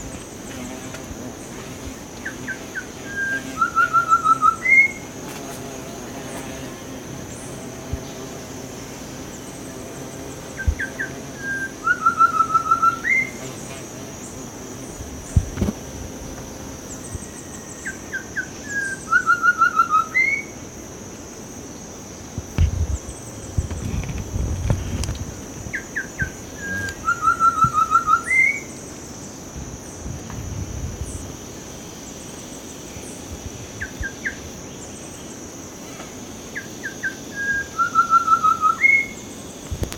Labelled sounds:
Rufous-and-white Wren (Thryophilus rufalbus)
- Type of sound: call, song
- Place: Santa Marta, Magdalena, Colombia
- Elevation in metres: 160
- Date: 2012-07-22 08:00